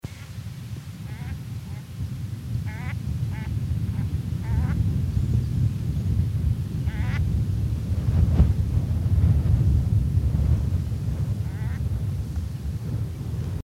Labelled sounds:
Common Shelduck (Tadorna tadorna)
- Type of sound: flight call
- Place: Tipperne, Denmark
- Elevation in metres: 0
- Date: 1982-07-24
- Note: Very low quality. To be replaced